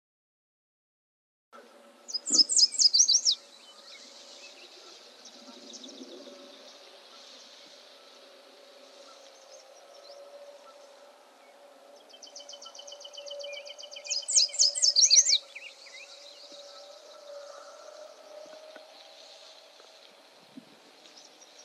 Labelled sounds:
Chestnut-sided Warbler (Setophaga pensylvanica)
- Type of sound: song
- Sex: male
- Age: adult
- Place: Harmony (near Panama), Chautauqua County, New York, United States
- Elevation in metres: 440
- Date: 2001-05-06 07:00